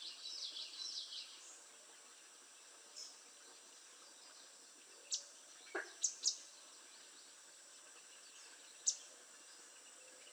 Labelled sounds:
American Yellow Warbler (Setophaga aestiva)
- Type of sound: song